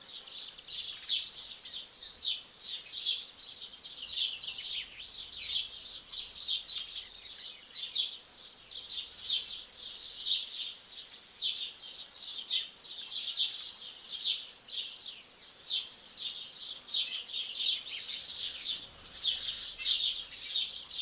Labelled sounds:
House Sparrow (Passer domesticus)